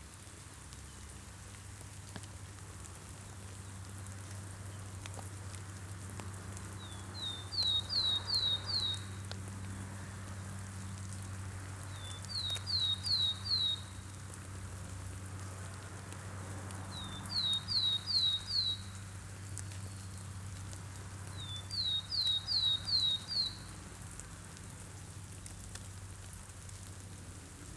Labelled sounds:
Willow Tit (Poecile montanus)